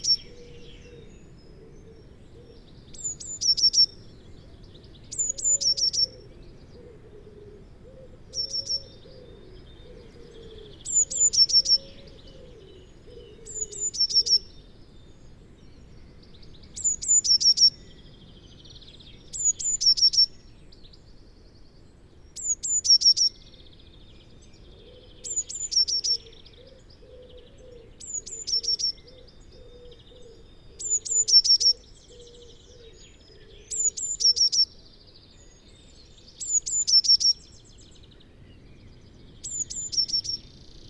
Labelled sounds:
Eurasian Blue Tit (Cyanistes caeruleus)
- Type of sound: song